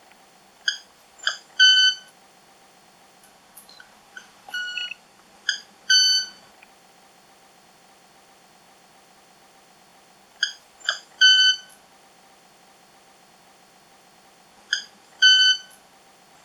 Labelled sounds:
Club-winged Manakin (Machaeropterus deliciosus)
- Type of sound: call, song
- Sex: male
- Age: adult
- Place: Milpe, Pichincha, Ecuador
- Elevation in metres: 1200
- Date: 2017-07-22 10:00